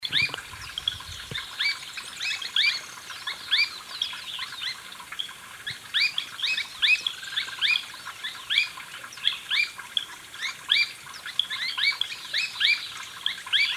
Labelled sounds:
Azara's Spinetail (Synallaxis azarae)
- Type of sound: call, song
- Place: Azuay: Guagualoma, Ecuador
- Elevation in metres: 3150
- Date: 1993-02-12 06:30